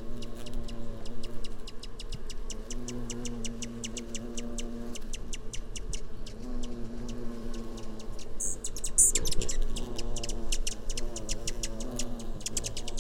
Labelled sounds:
Rufous Hummingbird (Selasphorus rufus)